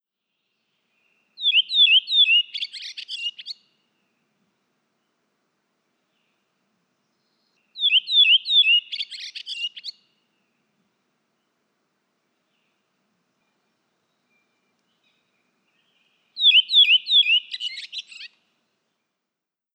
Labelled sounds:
Redwing (Turdus iliacus)
- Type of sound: song
- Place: Norum, Robertsfors Ö, Robertsfors Municipality, Västerbottens län, Sweden
- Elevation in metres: 0
- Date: 2022-06-22 21:00